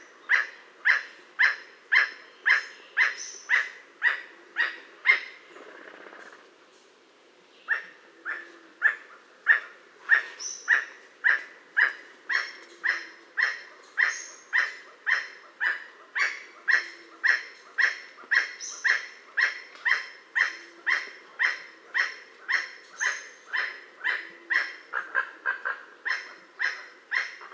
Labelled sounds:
Emerald Toucanet (Aulacorhynchus prasinus)
- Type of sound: call